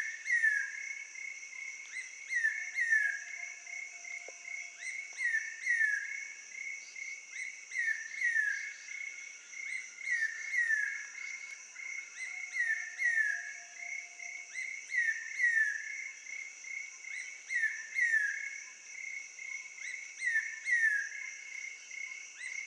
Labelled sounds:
Olive Long-tailed Cuckoo (Cercococcyx olivinus)
- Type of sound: call